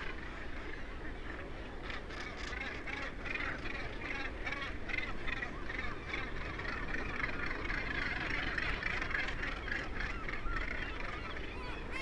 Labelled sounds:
Northern Gannet (Morus bassanus)